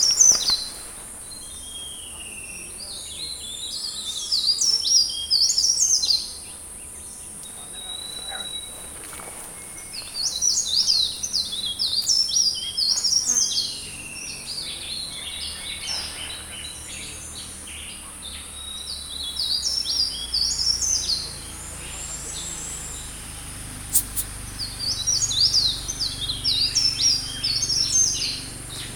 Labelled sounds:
Mountain Leaf Warbler (Phylloscopus trivirgatus)
- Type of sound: song
- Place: Mt Ijen East Java, Indonesia
- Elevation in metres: 1400
- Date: 2017-09-07 06:30